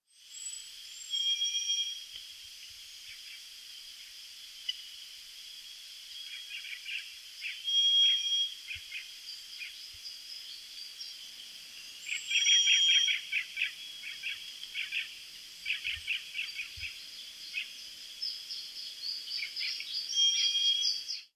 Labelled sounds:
White-eared Solitaire (Entomodestes leucotis)
- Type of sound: song
- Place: Carpish Tunnel, Huánuco, Peru
- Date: 2008-07-31 08:00
- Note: ID certainty 100%. (Archiv. tape 534 side A track 80 seq. A)